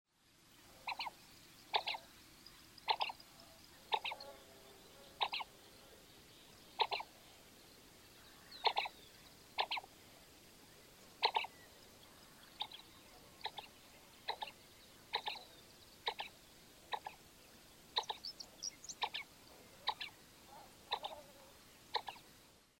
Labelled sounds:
Red Shoveler (Spatula platalea)
- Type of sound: song, alarm song
- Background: Southern Lapwing (Vanellus chilensis), Rynchotus rufescens (far), Anthus (correndera?)
- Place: Saladillo (alrededores Laguna La Reconquista: camino Strugamou & Canal 16), Saladillo, Pcia. Buenos Aires, Argentina., Argentina
- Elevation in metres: 45
- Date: 2007-10-15